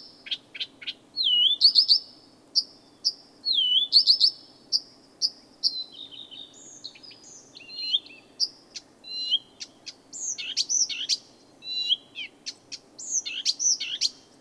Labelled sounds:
Blyth's Reed Warbler (Acrocephalus dumetorum)